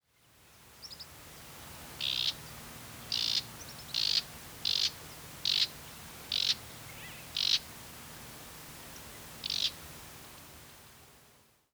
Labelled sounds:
House Wren (Troglodytes aedon)
- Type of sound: call
- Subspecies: chilensis
- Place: Mahuida - Sendero Guayacan, Chile
- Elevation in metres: 1000
- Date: 2024-04-08 09:30